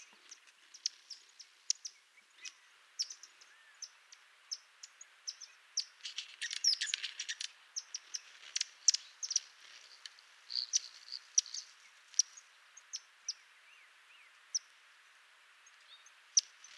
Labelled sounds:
Rivoli's Hummingbird (Eugenes fulgens)
- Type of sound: call